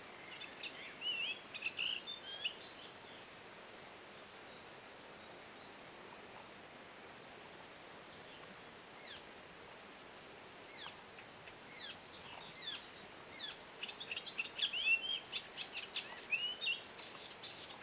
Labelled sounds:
Icterine Warbler (Hippolais icterina)
- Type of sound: song